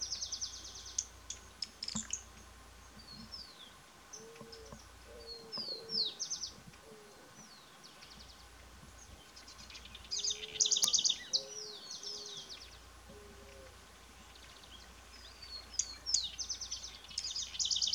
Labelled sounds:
Hudson's Black Tyrant (Knipolegus hudsoni)
- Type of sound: song
- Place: Puán, Buenos Aires, Argentina
- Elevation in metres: 50
- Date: 2017-10-17 08:30